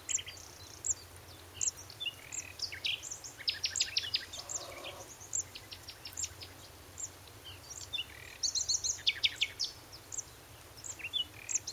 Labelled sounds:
Common Nightingale (Luscinia megarhynchos)
- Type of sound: song